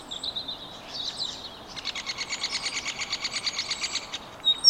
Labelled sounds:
Great Spotted Woodpecker (Dendrocopos major)
- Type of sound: alarm call
- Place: Great Britain (near Wallington), Greater London, England, United Kingdom
- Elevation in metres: 80
- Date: 2020-04-01 06:00
- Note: Recorded at 6am using Tascam DR-05x recorder and a Depusheng Shotgun Microphone. Calling from nest tree